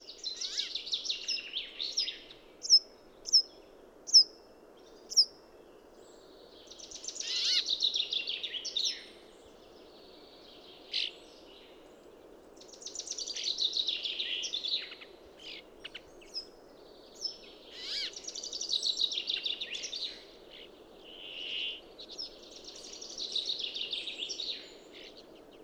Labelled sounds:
Brambling (Fringilla montifringilla)
- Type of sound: call, song
- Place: Umeå stad, Västerbottens län, Sweden
- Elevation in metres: 10
- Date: 2018-04-28 07:00